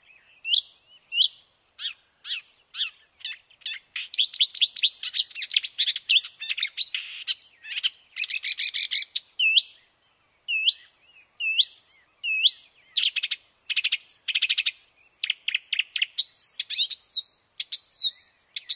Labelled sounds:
Marsh Warbler (Acrocephalus palustris)